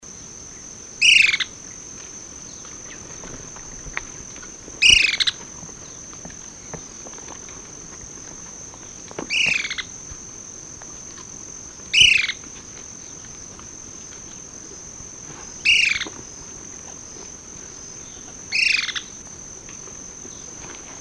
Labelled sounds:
Streak-headed Woodcreeper (Lepidocolaptes souleyetii)
- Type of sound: call
- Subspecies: esmeraldae
- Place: Guayas: Cerro La Torre, Ecuador
- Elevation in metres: 740
- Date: 1992-07-15 13:00